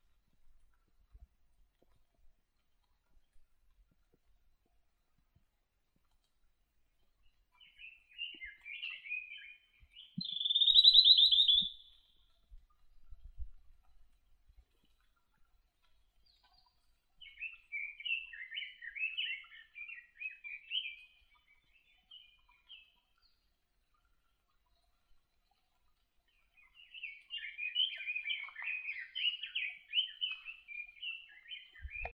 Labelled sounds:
Pale-throated Wren-Babbler (Spelaeornis kinneari)
- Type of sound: song